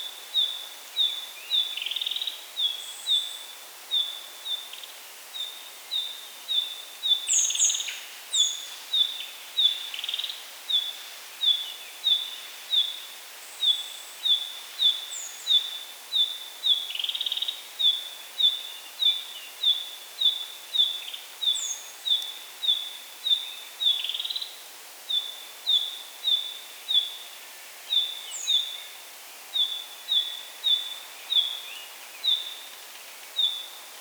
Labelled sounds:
Narcissus Flycatcher (Ficedula narcissina)
- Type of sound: call